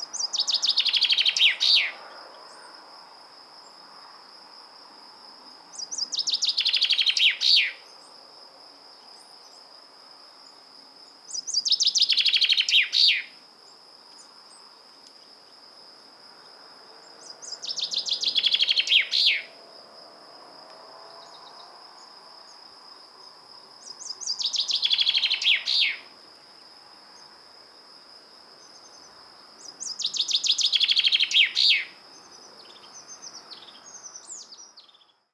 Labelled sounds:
Common Chaffinch (Fringilla coelebs)
- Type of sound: song